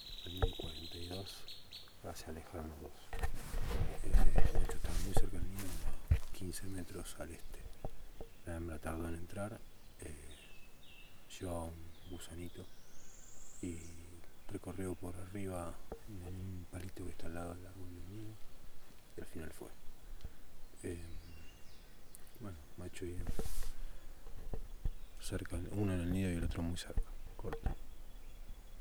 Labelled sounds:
Lesser Woodcreeper (Xiphorhynchus fuscus)